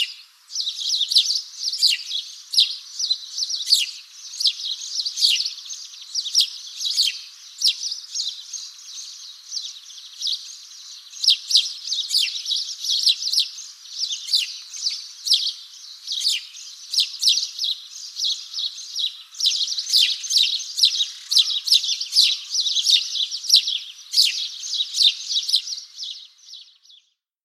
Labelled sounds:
Spanish Sparrow (Passer hispaniolensis)